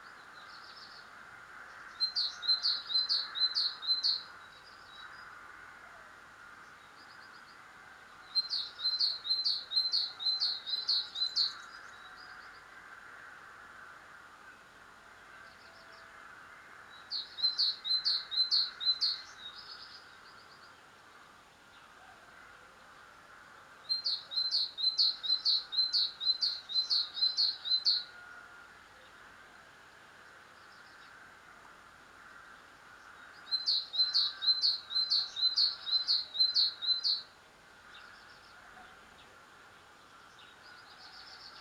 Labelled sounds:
Great Tit (Parus major)
- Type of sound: song